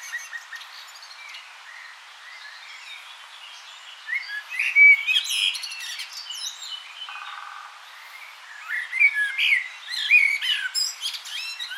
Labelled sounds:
Common Blackbird (Turdus merula)
- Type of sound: song